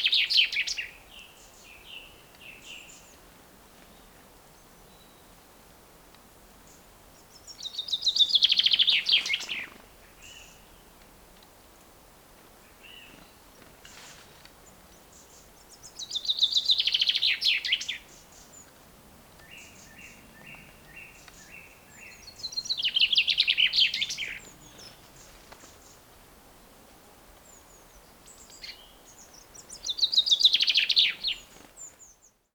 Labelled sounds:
Common Chaffinch (Fringilla coelebs)
- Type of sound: song